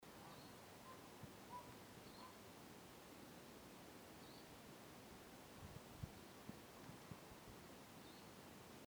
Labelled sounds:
Yellow-bellied Flycatcher (Empidonax flaviventris)
- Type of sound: call
- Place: Alto Barrantes, Santiago, San Ramón, Provincia de Alajuela, Costa Rica
- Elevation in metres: 1200
- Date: 2020-03-19 15:00